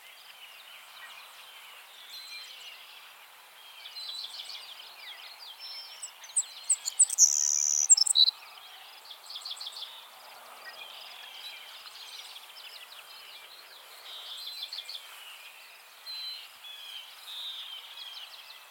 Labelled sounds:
Savannah Sparrow (Passerculus sandwichensis)
- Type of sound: song